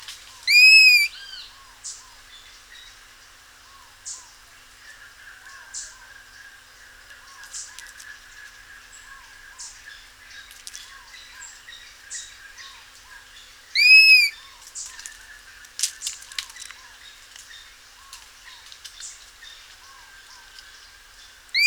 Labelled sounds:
Dusky-capped Flycatcher (Myiarchus tuberculifer)
- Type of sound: call
- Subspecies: querulus
- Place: Isla del Rey, Nayarit, San Blas, Nayarit, Mexico
- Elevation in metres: 10
- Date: 2019-02-01 09:30
- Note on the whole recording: wildtronics mono amplified tascam Dr05 Normalized and Aufilter in Audacity